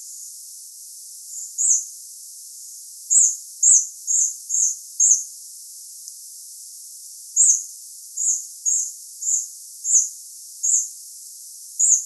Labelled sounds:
Hawfinch (Coccothraustes coccothraustes)
- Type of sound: call